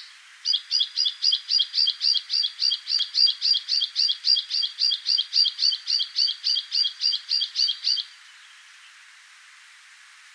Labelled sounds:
Bluethroat (Luscinia svecica)
- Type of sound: song